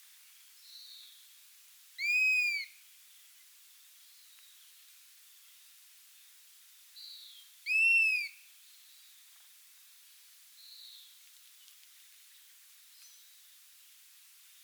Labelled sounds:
Dusky-capped Flycatcher (Myiarchus tuberculifer)